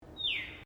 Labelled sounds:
Veery (Catharus fuscescens)
- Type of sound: alarm call, call
- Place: New York (near Millbrook), Dutchess County, New York, United States
- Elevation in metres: 160
- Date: 2013-06-20 20:00